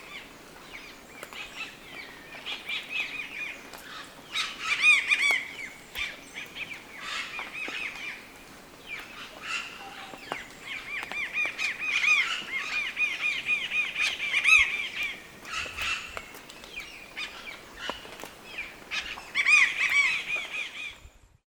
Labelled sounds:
Northern Mountain Cacique (Cacicus leucoramphus)
- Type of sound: call